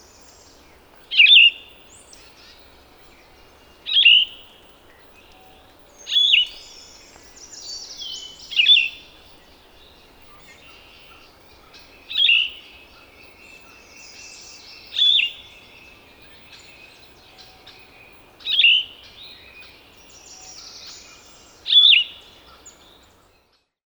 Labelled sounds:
Yellow-throated Vireo (Vireo flavifrons)
- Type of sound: song